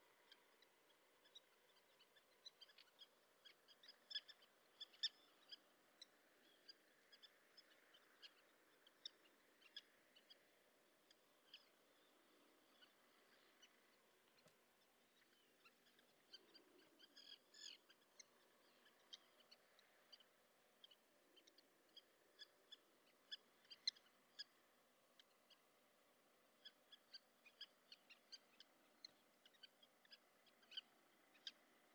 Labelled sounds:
Common Tern (Sterna hirundo)
- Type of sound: call